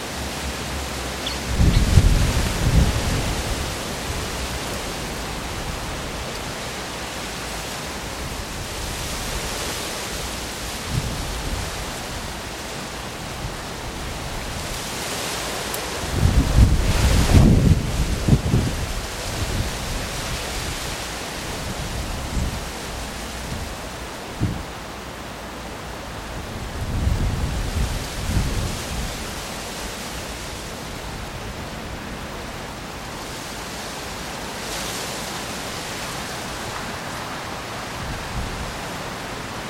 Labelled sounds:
Bell's Vireo (Vireo bellii)
- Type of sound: song